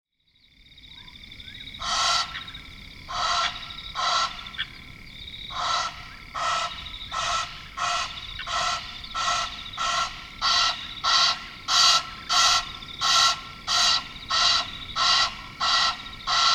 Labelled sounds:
Egyptian Goose (Alopochen aegyptiaca)
- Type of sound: call
- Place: Manyeleti Game Reserve, South Africa
- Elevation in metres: 360
- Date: 2023-09-01 04:30